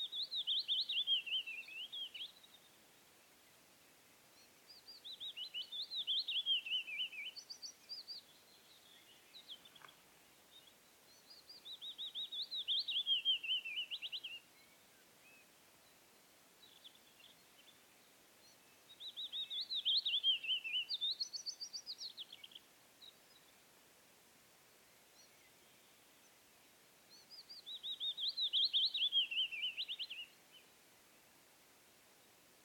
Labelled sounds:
Willow Warbler (Phylloscopus trochilus)
- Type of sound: song